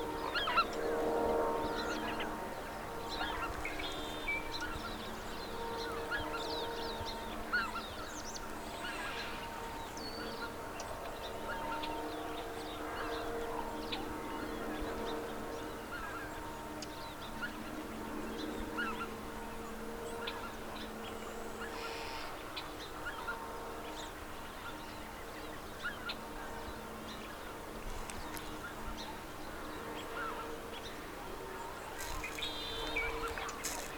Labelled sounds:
Greater White-fronted Goose (Anser albifrons)
- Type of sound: call